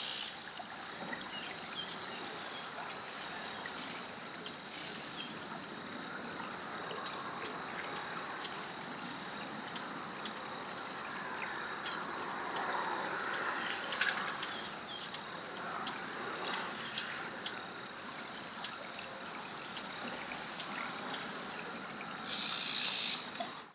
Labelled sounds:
Iberian Magpie (Cyanopica cooki)